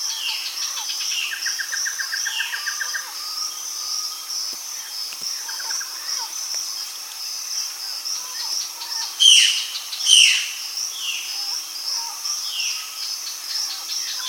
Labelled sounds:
Chattering Gnatwren (Ramphocaenus sticturus)
- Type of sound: song